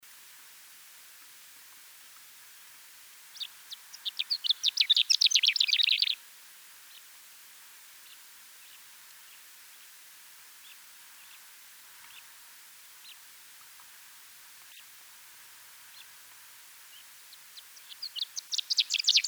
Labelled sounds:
Fawn-colored Lark (Calendulauda africanoides)
- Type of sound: song
- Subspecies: africanoides
- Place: Koa Dunes (near Aggeneys), Namakwa, Northern Cape, South Africa
- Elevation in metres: 850
- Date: 2019-10-25 07:16